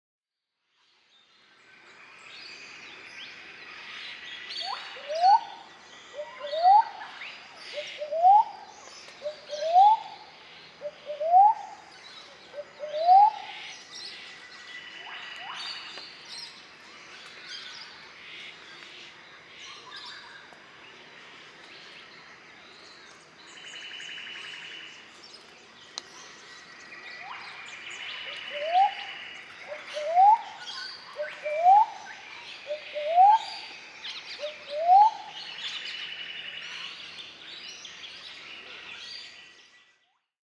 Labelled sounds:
Brown Cuckoo-Dove (Macropygia phasianella)
- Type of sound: song
- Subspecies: robinsoni
- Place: Butchers Creek, Tablelands Regional, Queensland, Australia
- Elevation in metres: 650
- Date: 2020-01-16 07:30